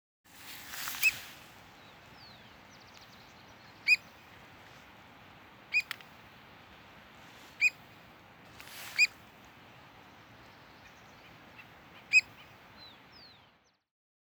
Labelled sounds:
American Oystercatcher (Haematopus palliatus)
- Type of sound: call
- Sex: male
- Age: adult
- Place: Saavedra (near Puerto Saavedra), Cautín, Araucanía, Chile
- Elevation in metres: 10
- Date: 2023-01-29 18:30